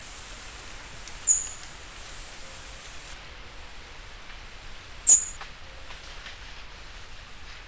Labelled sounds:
Buff-throated Saltator (Saltator maximus)
- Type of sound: call
- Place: Rio Grande area, Bolivar, Venezuela
- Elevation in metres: 100
- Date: 2003-08-07 09:15
- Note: ID certainty 100%. (Archiv. tape 177 side A track 15 seq. A)